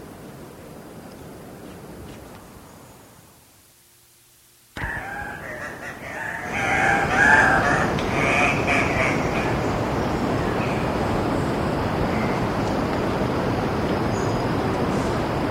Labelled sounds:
Andean Cock-of-the-rock (Rupicola peruvianus)
- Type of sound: calling at lek